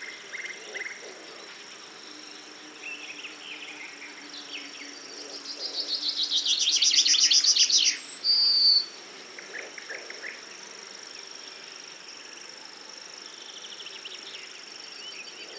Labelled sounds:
Yellowhammer (Emberiza citrinella)
- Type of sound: song